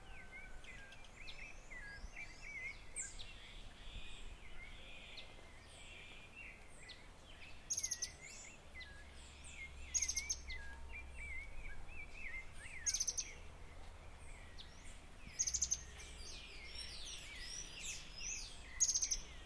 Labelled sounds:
White-crested Tyrannulet (Serpophaga subcristata)
- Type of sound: song